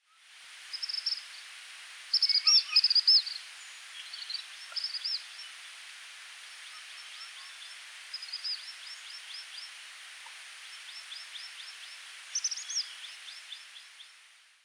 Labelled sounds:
Asian Palm Swift (Cypsiurus balasiensis)
- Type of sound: call
- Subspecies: infumatus
- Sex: male
- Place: Nam Kat Yorla Pa (waterfall road), Oudomxay, Laos
- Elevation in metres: 700
- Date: 2023-04-01 17:30